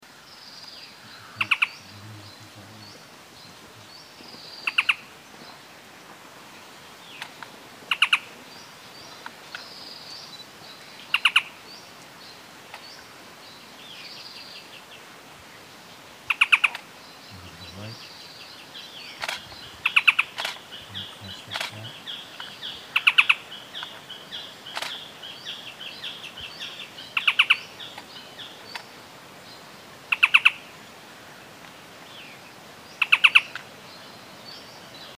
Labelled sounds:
Ochre-flanked Tapaculo (Eugralla paradoxa)
- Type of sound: call
- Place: Parque Puyehue, Chile
- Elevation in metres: 750
- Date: 2013-11-03 14:00